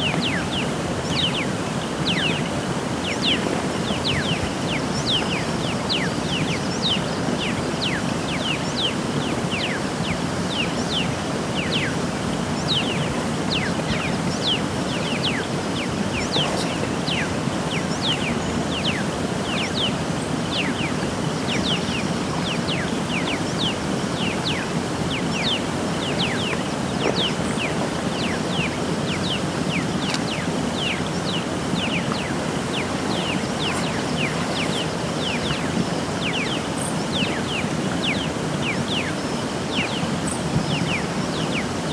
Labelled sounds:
Black-chested Mountain Tanager (Cnemathraupis eximia)
- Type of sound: dawn song